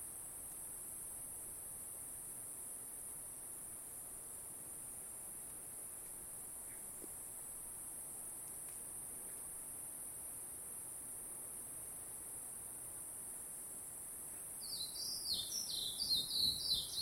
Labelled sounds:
Rose-bellied Bunting (Passerina rositae)
- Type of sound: song